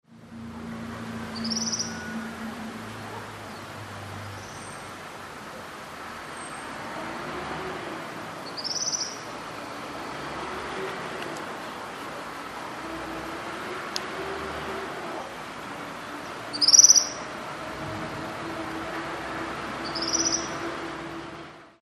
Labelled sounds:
Tropical Kingbird (Tyrannus melancholicus)
- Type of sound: song
- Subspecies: melancholicus
- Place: Hoya de Loja - Área Urbana, Ecuador
- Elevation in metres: 2100
- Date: 2014-11-01 08:00
- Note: Uncommon bird in the city, but always is possible to find it (one or two) along the rivers